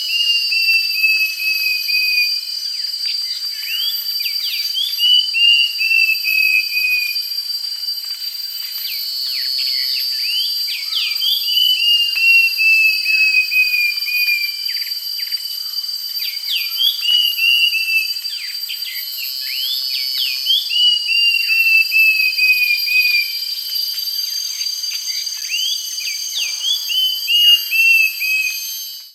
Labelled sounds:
Short-tailed Babbler (Pellorneum malaccense)
- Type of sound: song
- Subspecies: malaccense
- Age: adult
- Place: Rifle Range Link, CCNR, Singapore
- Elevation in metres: 60
- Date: 2021-05-18 08:00